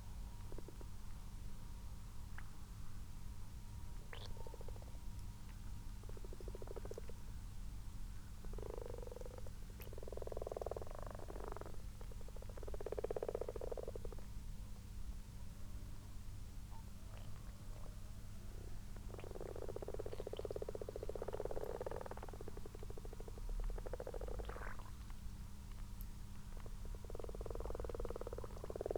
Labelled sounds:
Common Frog (Rana temporaria)
- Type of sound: advertisement call